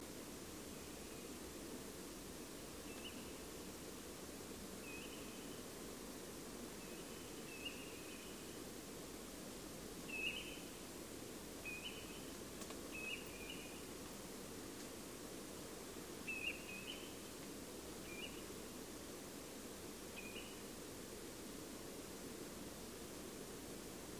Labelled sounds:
Common Ringed Plover (Charadrius hiaticula)
- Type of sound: call
- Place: St Mary's, Isles of Scilly, England, United Kingdom
- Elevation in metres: 10
- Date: 2017-10-10 04:30